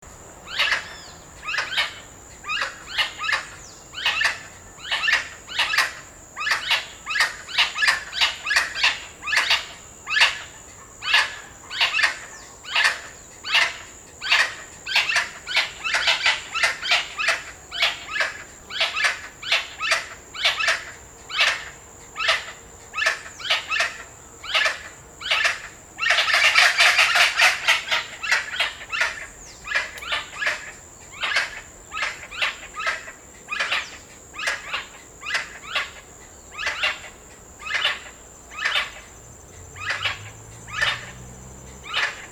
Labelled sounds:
Colombian Chachalaca (Ortalis columbiana)
- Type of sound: call
- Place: Sabaneta, Antioquia, Colombia
- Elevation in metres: 1700
- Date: 2014-04-04 14:09
- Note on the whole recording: A group of around 4 individuals foraging in the woods, Just two were seen